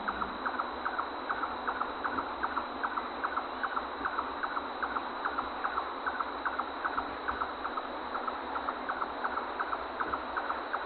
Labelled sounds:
Red-necked Nightjar (Caprimulgus ruficollis)
- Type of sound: song